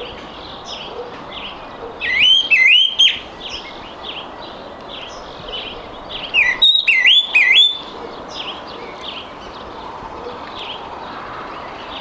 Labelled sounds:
Karoo Thrush (Turdus smithi)
- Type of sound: song
- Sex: male
- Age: adult
- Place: Fleurdal, Bloemfontein, Free State, South Africa
- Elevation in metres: 1400
- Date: 2020-11-10 18:30